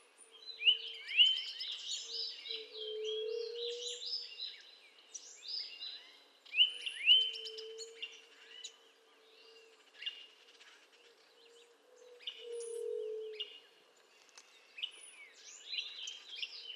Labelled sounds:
Cinnamon-bellied Saltator (Saltator grandis)
- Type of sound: song